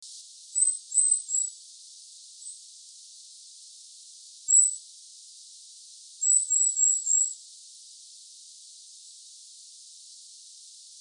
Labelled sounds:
Goldcrest (Regulus regulus)
- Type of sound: call
- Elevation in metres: 500
- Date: 2016-10-28 13:30
- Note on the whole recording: " contact call" -- in mixed forest - sound was trapped